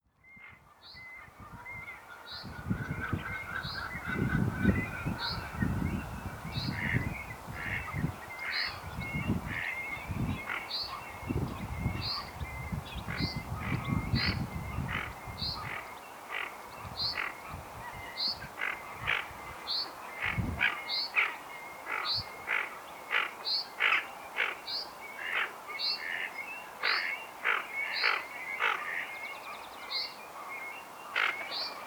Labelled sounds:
Tufted Duck (Aythya fuligula)
- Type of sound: call
- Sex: female, male
- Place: Coombe Country park, Coventry, Warwickshire, England, United Kingdom
- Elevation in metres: 80
- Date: 2021-04-19 17:07